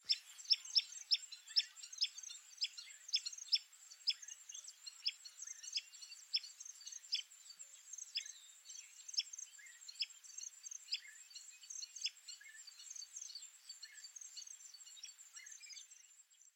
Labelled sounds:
Little Bee-eater (Merops pusillus)
- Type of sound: call
- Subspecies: pusillus
- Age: juvenile
- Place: Ngalou, Palmarin, Fatick, Senegal
- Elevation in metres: 10
- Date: 2016-08-21 08:00